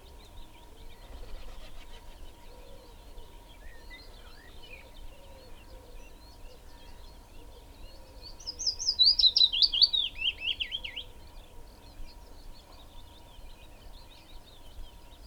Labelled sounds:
Willow Warbler (Phylloscopus trochilus)
- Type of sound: song